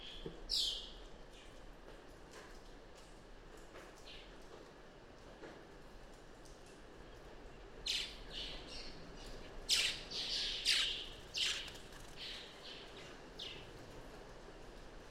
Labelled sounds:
Grey-breasted Martin (Progne chalybea)
- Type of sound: call
- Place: isla larga, PN Marietas, Nayarit, Mexico
- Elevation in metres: 10
- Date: 2016-09-16 13:00